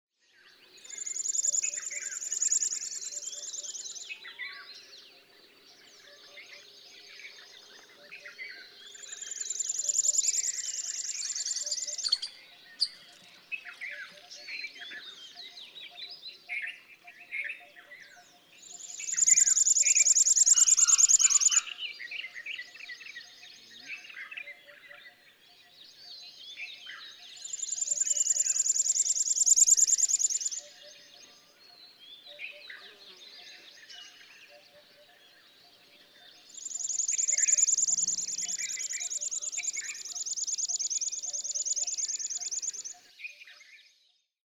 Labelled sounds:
Jerdon's Bush Lark (Mirafra affinis)
- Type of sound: song
- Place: Mysore-Ooty Rooad, The Nilgiris County, Tamil Nadu, India
- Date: 2017-04-18 8:00